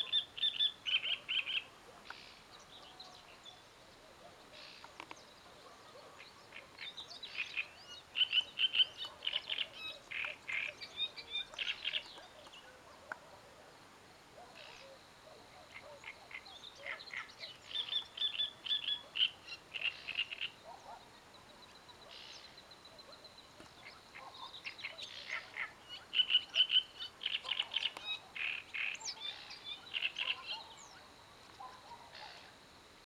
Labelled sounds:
Great Reed Warbler (Acrocephalus arundinaceus)
- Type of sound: song